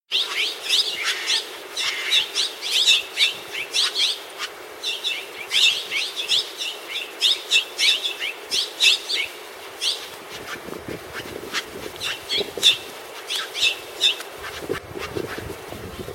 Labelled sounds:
Mexican Jay (Aphelocoma wollweberi)
- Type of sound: call
- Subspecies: arizonae
- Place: BIA Rt. 71 near Corner Willow Creek Tank, Apache County, Arizona, United States
- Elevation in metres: 1900
- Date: 2015-11-01 15:00
- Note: Flock of at least eight birds. Probably first physical documentation of this species in Apache County, along with photos I also took at the time. Amplification used in Audacity. Same birds as XC288623, XC288624, and XC288625